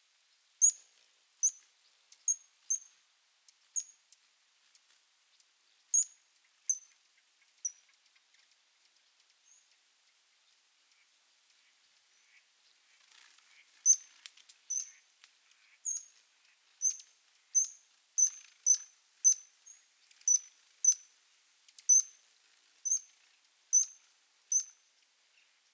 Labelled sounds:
Blue-throated Mountaingem (Lampornis clemenciae)
- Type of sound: call